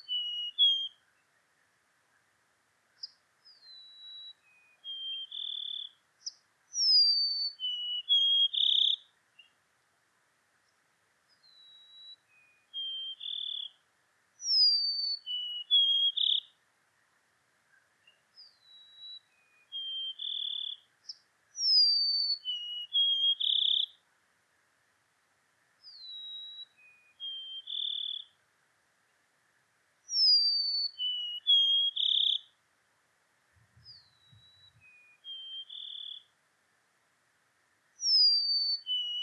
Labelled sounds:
Golden-crowned Sparrow (Zonotrichia atricapilla)
- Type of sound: song